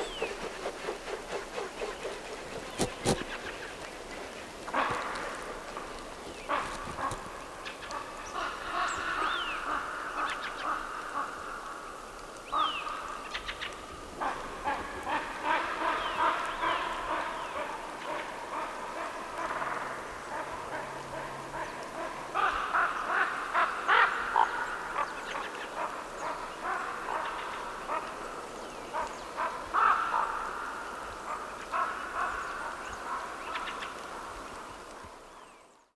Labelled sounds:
Northern Raven (Corvus corax)